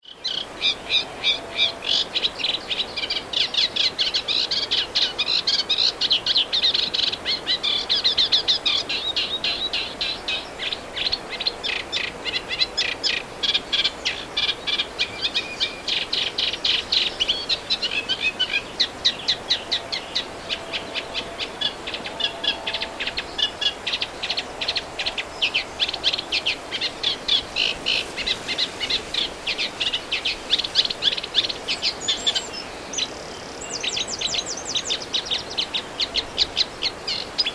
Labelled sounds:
Eurasian Reed Warbler (Acrocephalus scirpaceus)
- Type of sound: song
- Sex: male
- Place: Veiga da Cruz, Brañas de Laíño, Dodro, A Coruña, Galicia, Spain
- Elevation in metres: 0
- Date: 2021-04-27 08:30
- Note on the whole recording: HPF 1000 Hz, Normal. -3dB